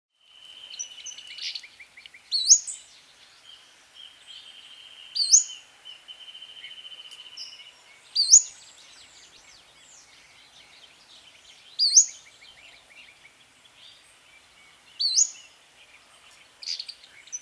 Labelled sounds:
Pacific-slope Flycatcher (Empidonax difficilis)
- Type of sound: call, flight call
- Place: Monument Rd and nearby trails, Tijuana River Valley, San Diego, California, United States
- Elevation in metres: 10
- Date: 2019-06-26 05:37
- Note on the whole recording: "Pseweet" while perched and other calls in flight, including "Burrt" and""Tsweet" calls